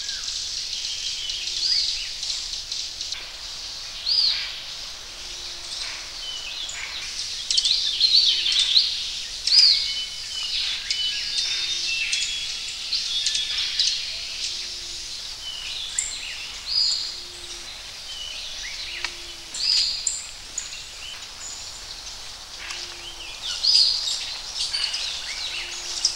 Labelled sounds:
Northern Tufted Flycatcher (Mitrephanes phaeocercus)
- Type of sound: call
- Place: Lagos de Montebello, Chiapas, Mexico
- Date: 2003-04-12 08:30
- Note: ID certainty 70%. (Archiv. tape 166 side A track 3 seq. C)